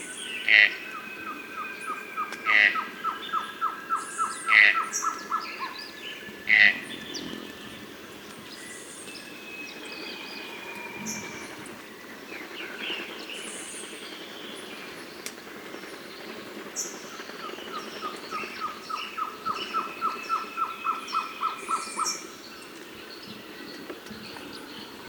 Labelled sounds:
Surucua Trogon (Trogon surrucura)
- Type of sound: song